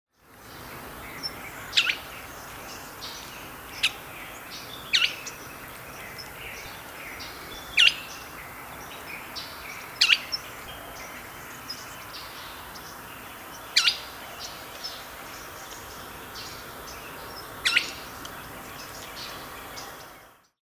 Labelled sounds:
California Thrasher (Toxostoma redivivum)
- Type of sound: call
- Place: Navajo Canyon Open Space Preserve, San Diego, San Diego County, California, United States
- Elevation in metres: 60
- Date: 2017-01-10 08:28